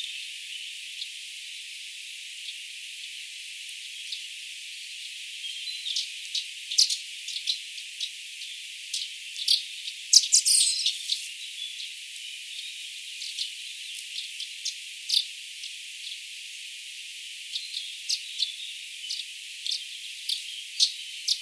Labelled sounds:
Eurasian Crag Martin (Ptyonoprogne rupestris)